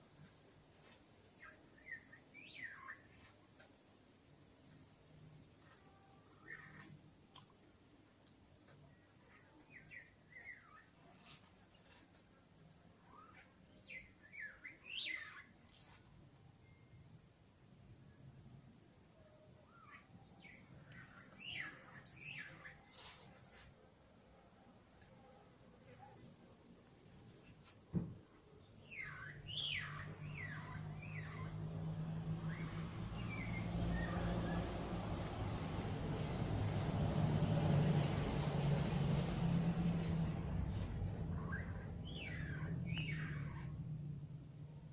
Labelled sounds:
Satin Bowerbird (Ptilonorhynchus violaceus)
- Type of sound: song